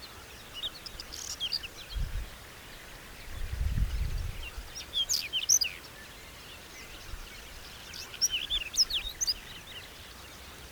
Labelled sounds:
Whinchat (Saxicola rubetra)
- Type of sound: song